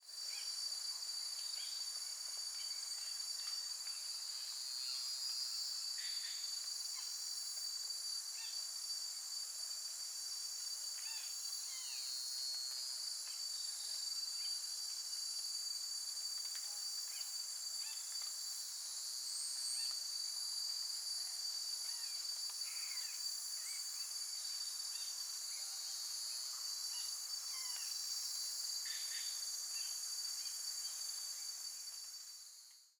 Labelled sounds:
Raffles's Malkoha (Rhinortha chlorophaea)
- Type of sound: call
- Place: Johor, Panti Forest Reserve, Bunker Trail, Malaysia
- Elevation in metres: 10
- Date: 2022-07-24 10:00